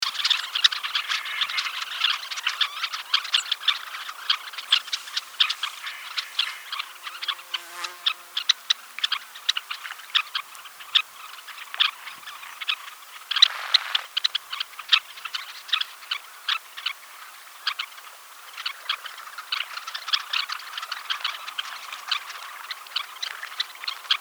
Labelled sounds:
Red-necked Phalarope (Phalaropus lobatus)
- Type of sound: call
- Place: Safety Sound, Nome Census Area, Alaska, United States
- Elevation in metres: 0
- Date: 2015-06-02 14:16